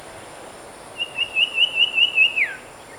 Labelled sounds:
Common Iora (Aegithina tiphia)
- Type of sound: call
- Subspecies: horizoptera
- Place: Sumatra, Kabupaten Pelalawan, Riau, Indonesia
- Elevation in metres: 10
- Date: 2019-06-09 07:30
- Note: 1kHz HPF -6dB